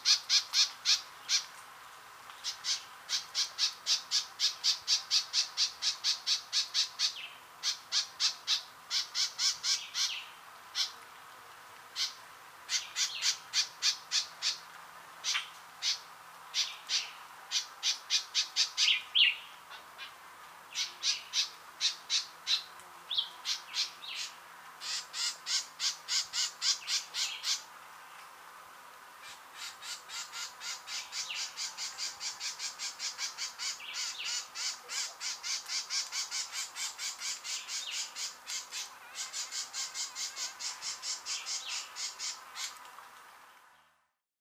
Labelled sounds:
White-eyed Vireo (Vireo griseus)
- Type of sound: call